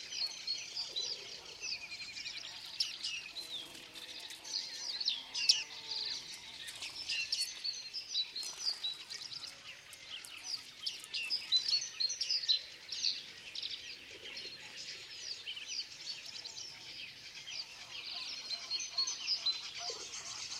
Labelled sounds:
Bearded Reedling (Panurus biarmicus)
- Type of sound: call